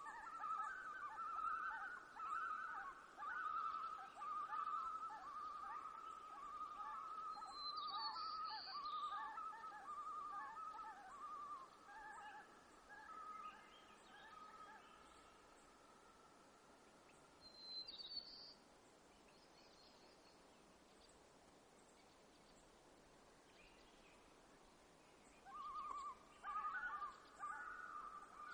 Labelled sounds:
Common Loon (Gavia immer)
- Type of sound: call